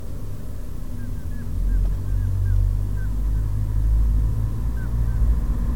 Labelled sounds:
Common Scoter (Melanitta nigra)
- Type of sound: flight call, nocturnal flight call
- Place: Great Britain (near Hunmanby), North Yorkshire, England, United Kingdom
- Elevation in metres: 60
- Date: 2021-03-25 23:23